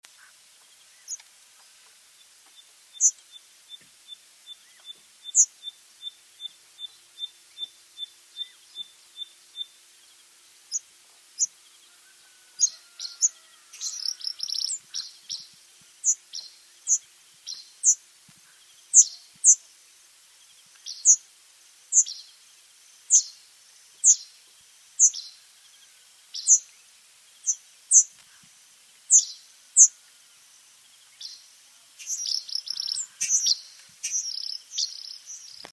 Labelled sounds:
Fan-tailed Widowbird (Euplectes axillaris)
- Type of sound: call
- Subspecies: axillaris
- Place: Umlalazi Nature Reserve, South Africa
- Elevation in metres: 10
- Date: 2010-01-07 17:53